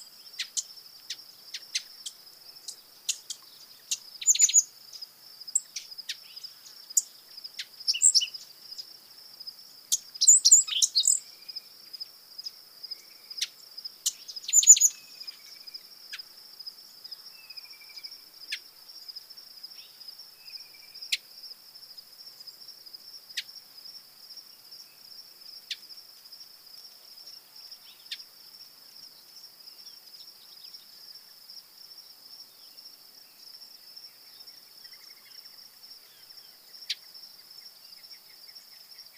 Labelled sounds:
Five-striped Sparrow (Amphispizopsis quinquestriata)